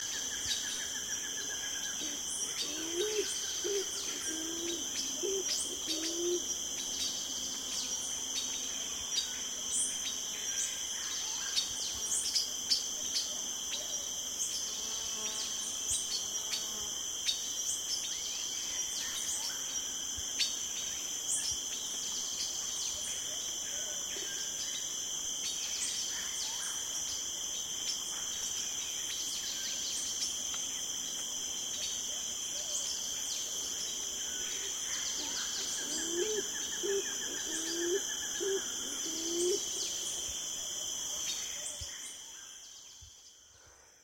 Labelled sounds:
Scaled Pigeon (Patagioenas speciosa)
- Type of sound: song
- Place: Angoulème, Mana, French Guiana
- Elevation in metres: 50
- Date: 2017-09-03 08:00